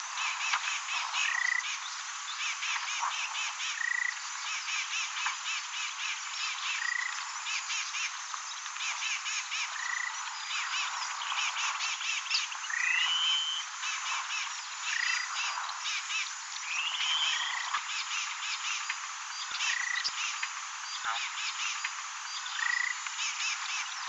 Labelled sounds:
Brubru (Nilaus afer)
- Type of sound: call, song
- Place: Arusha Region, Tanzania
- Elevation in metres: 1600
- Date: 2018-06-12 11:00
- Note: In a clear forest of accacias. One of the birds is singing like a Brubru (Nilaus afer). But this remains to be confirmed. In addition, at least two other species are singing. Can someone help me? thank you in advance. Bernard Thank you to james Bradley for his help to identification